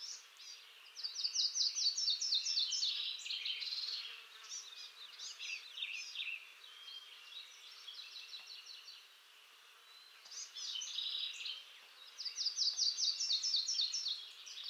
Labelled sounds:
Virginia's Warbler (Leiothlypis virginiae)
- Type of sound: song